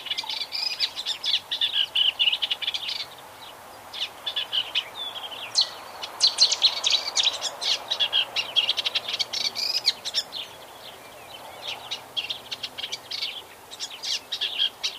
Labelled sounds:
Eastern Olivaceous Warbler (Iduna pallida)
- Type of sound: song